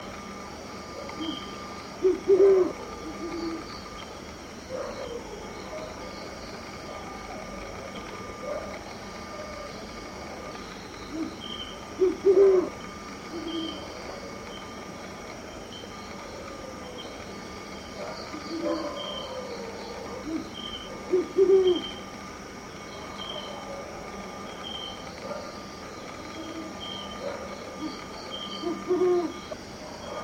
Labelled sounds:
Brown Wood Owl (Strix leptogrammica)
- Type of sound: call
- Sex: female, male
- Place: Manipal, Udupi, Karnataka, India
- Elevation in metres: 100
- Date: 2014-11-25 23:55
- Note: Female responds to male calling from my residence's compound